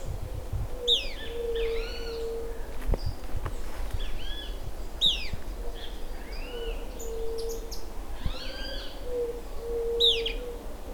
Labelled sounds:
Euler's Flycatcher (Lathrotriccus euleri)
- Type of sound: call, song
- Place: Victoria, Entre Ríos, Argentina
- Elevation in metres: 10
- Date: 2022-09-25 10:10
- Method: in the hand
- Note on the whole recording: Individuo vocalizando sobre Tessaria integrifolia a 4 metros de altura en los bosques ribereños de las islas del Rio Paraná (en frente a Rosario). Individual singing about Tessaria integrifolia at 4 meters high in the riparian forest